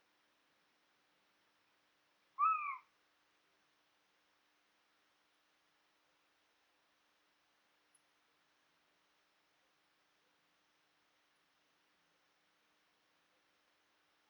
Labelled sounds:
Little Owl (Athene noctua)
- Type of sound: call